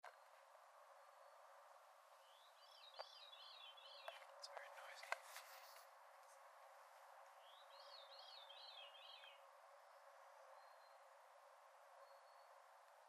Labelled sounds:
Veery (Catharus fuscescens)
- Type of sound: call, song
- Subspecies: fuliginosus
- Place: Division No. 4, Subd. A (near La Poile), Division No. 4, Newfoundland and Labrador, Canada
- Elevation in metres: 140
- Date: 2015-07-11 16:00
- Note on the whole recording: It was very windy, and I used a high pass filter set at 500Hz to filter out the rumble. Nevertheless, this appears to be the first recording in the xeno-canto database of C. fuscescens in Newfoundland